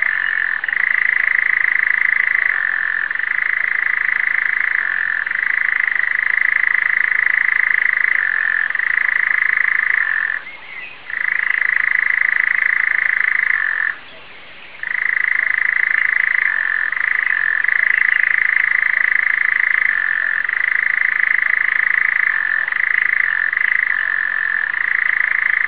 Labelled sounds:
European Nightjar (Caprimulgus europaeus)
- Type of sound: song